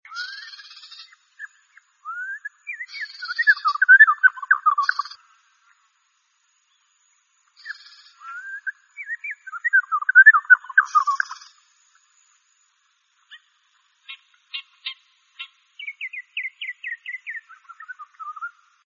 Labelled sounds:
Rockrunner (Achaetops pycnopygius)
- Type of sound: song
- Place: Avis Dam, Windhoek, Namibia
- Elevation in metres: 1700
- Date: 2007-03-01 09:00